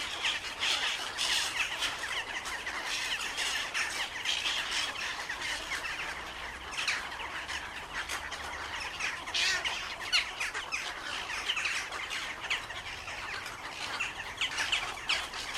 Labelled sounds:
Western Cattle Egret (Bubulcus ibis)
- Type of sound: call